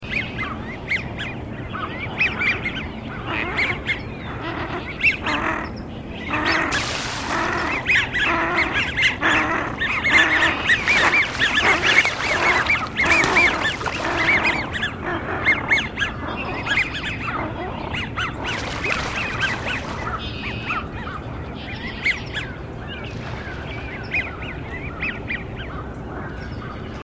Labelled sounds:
American Wigeon (Mareca americana)
- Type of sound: call
- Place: Cape May, NJ, United States
- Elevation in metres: 0
- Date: 2010-03-09
- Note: male and female calls